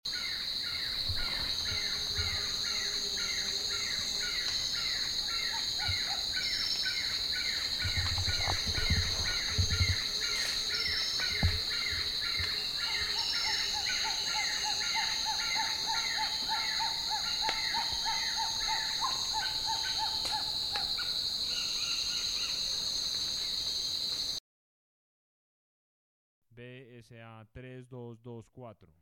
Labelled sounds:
White-fronted Nunbird (Monasa morphoeus)